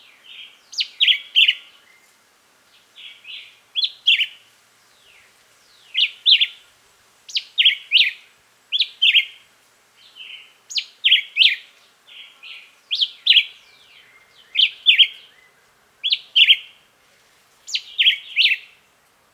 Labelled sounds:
Black-whiskered Vireo (Vireo altiloquus)
- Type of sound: song